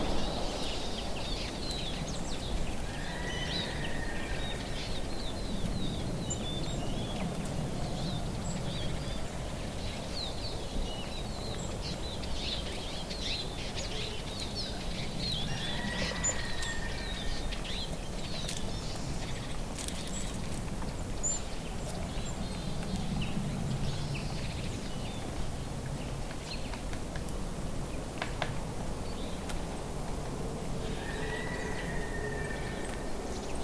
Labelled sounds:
Eurasian Siskin (Spinus spinus)
- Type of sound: alarm call, call, flight call
- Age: adult
- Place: Gmina Koniecpol (near Załęże), częstochowski, śląskie, Poland
- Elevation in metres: 220
- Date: 2019-12-15 10:00